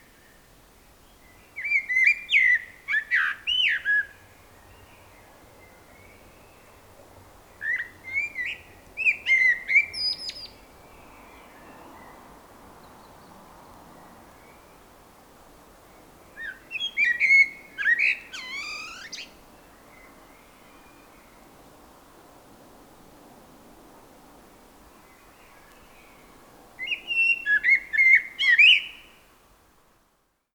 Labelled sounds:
Common Blackbird (Turdus merula)
- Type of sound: song